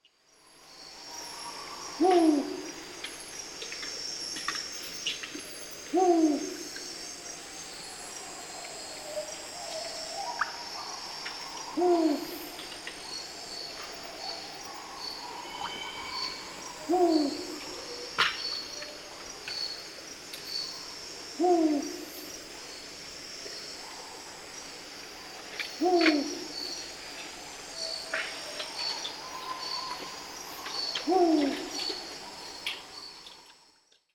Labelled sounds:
Barred Eagle-Owl (Bubo sumatranus)
- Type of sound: call
- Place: near Borneo Rainforest Lodge, Danum Valley, Sabah, Malaysia
- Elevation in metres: 180
- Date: 2015-07-25 05:30